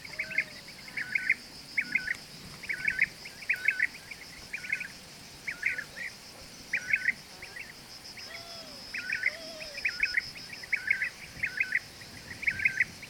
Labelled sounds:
European Bee-eater (Merops apiaster)
- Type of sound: call
- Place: Arrondissement d'Istres (near Istres), Bouches-du-Rhône, Provence-Alpes-Côte d'Azur, France
- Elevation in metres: 30
- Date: 2021-08-03 14:00